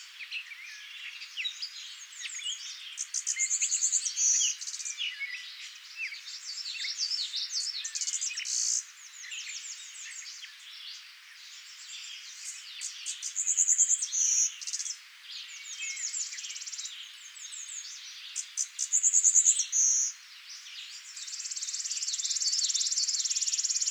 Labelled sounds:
Golden-winged Warbler (Vermivora chrysoptera)